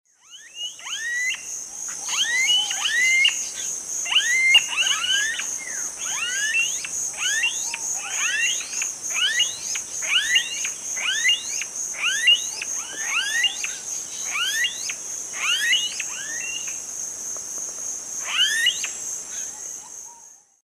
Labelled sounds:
Smooth-billed Ani (Crotophaga ani)
- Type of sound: call
- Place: Pastaza: Kapawi area, left bank Río Pastaza, Ecuador
- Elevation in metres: 250
- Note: Moore et al. 2013: Bird Sounds of Ecuador DVD Excited birds